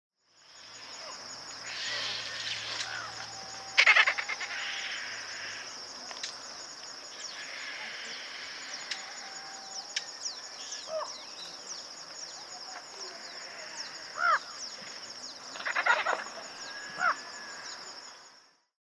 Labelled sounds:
Rüppell's Vulture (Gyps rueppelli)
- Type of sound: call
- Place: Portuguese bridge, Debre Libanos, Ethiopia
- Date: 2015-11-30 14:00
- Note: Also hisses